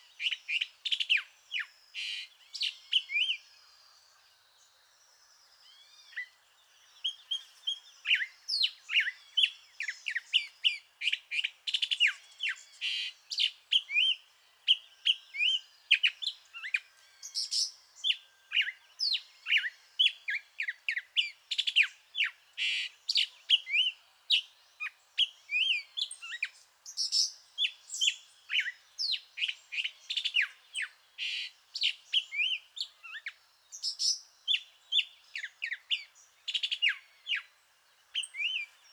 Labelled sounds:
Ocellated Thrasher (Toxostoma ocellatum)
- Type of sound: song